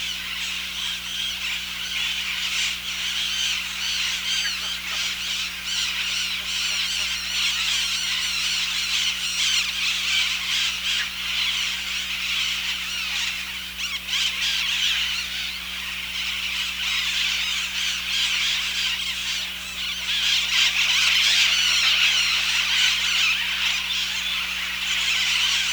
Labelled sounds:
Blue-crowned Parakeet (Thectocercus acuticaudatus)
- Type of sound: flight call